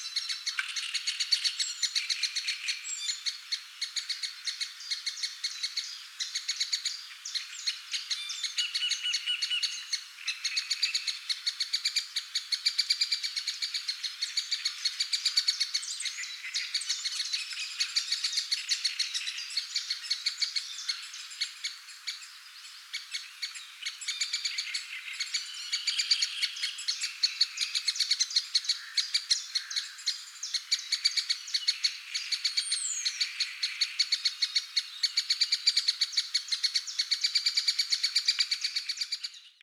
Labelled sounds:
Lesser Spotted Woodpecker (Dryobates minor)